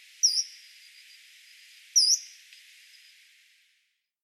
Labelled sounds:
White-whiskered Hermit (Phaethornis yaruqui)
- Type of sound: flight call
- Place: Un Poco del Choco, Pichincha, Ecuador
- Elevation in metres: 1000
- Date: 2015-02-17 09:00